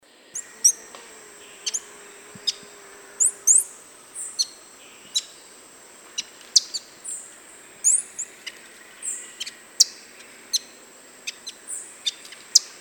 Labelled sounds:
Paradise Tanager (Tangara chilensis)
- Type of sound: call
- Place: Cristalino Jungle Lodge, MT, Brazil
- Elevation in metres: 260
- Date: 2003-11-29 09:43
- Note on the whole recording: Cachoeira do Limão - track through terra firme forest - further calls of the two birds, c.25 m above mic, below canopy of emergent, recorded in XC215283